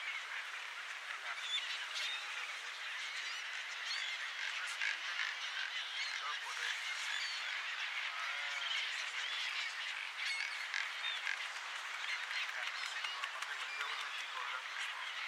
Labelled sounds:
Neotropic Cormorant (Nannopterum brasilianum)
- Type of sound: call
- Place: Pantanos de Villa playa, Lima, Peru
- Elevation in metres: 2
- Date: 2017-01-21 12:00